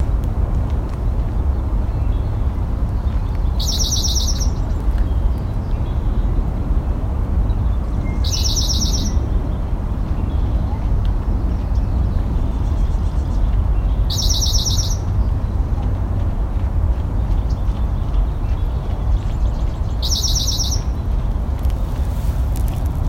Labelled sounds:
Spotted Towhee (Pipilo maculatus)
- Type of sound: song
- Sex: male
- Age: adult
- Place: Center for Urban Horticulture (near Seattle), King County, Washington, United States
- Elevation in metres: 10
- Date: 2019-04-02 08:00
- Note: Recorded with Voice Memos on iPhone7, normalized to -3dB and converted to mp3. Beginning and end trimmed to remove noises by the recordist but otherwise no modifications. This is the same individual male SPTO as in XC539392 - this is the song he switched to just as I started walking away